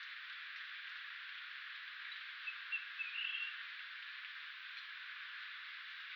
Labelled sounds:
Water Rail (Rallus aquaticus)
- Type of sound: flight call, nocturnal flight call
- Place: tuin Guus, Laplacestraat Amsterdam, Netherlands
- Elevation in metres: 0
- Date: 2020-09-13 23:32